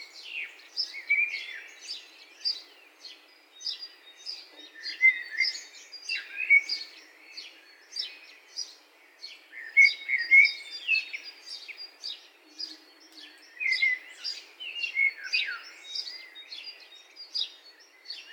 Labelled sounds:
House Sparrow (Passer domesticus)